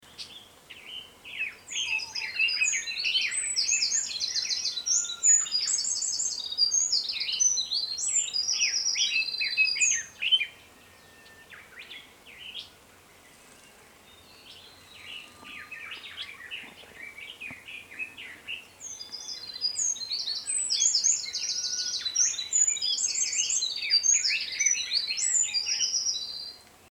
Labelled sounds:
Eurasian Wren (Troglodytes troglodytes)
- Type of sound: song
- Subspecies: fumigatus
- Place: Unzen, Nagasaki Prefecture, Japan
- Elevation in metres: 1100
- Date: 2013-05-31 12:12
- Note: An unedited recording made with the built-in microphone of Canon EOS 1D-X. The bird was on a stump low to the ground but this vegetation was growing on top of a large boulder so it was about 2 meters or so above the surrounding area